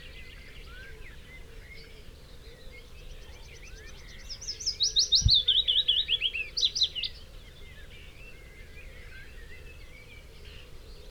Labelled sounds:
Willow Warbler (Phylloscopus trochilus)
- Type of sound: song